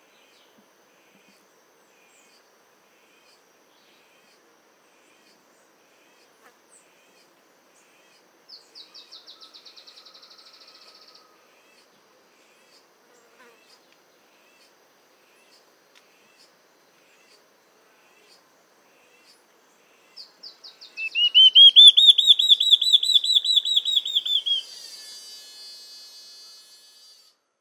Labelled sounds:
Large-tailed Antshrike (Mackenziaena leachii)
- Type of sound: Song